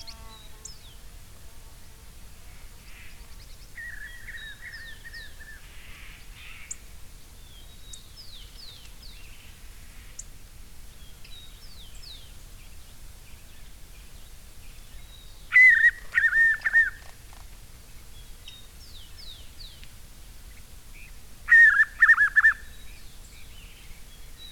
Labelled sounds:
Caatinga Puffbird (Nystalus maculatus)
- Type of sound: song